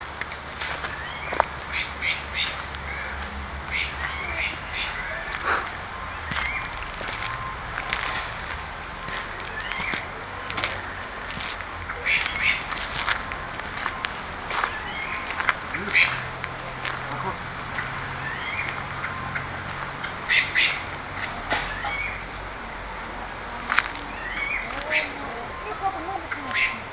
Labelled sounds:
Pale-breasted Thrush (Turdus leucomelas)
- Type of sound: call, harsh call
- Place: Puerto Ajacucho, Venezuela
- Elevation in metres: 250
- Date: 2011-03-22